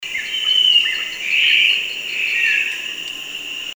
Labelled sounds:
Black-spotted Bare-eye (Phlegopsis nigromaculata)
- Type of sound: canto
- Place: Acampamento do IFT - M1, Paragominas-PA, Pará, Brazil
- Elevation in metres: 159
- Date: 2017-04-10 07:15